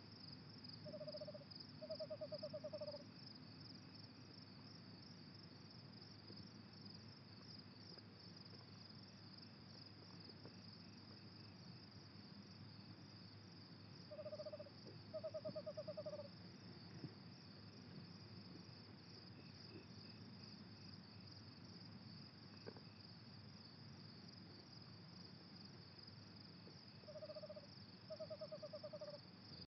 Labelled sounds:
Western Screech Owl (Megascops kennicottii)
- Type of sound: song